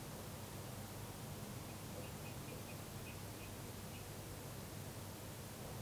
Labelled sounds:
Water Rail (Rallus aquaticus)
- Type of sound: nocturnal flight call
- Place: Dalfsen, Pleijendal (near Dalfsen), Dalfsen, Overijssel, Netherlands
- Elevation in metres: 10
- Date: 2020-05-18 02:30